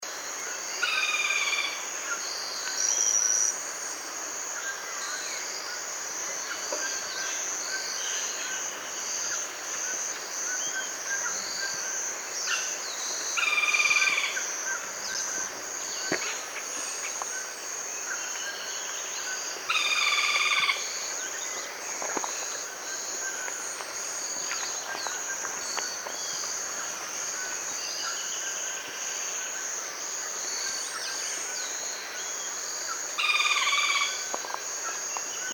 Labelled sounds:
Chestnut-crowned Foliage-gleaner (Automolus rufipileatus)
- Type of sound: song
- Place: Serra dos Carajás. Grota Funda road, Brazil
- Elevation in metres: 240
- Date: 2005-10-29 10:50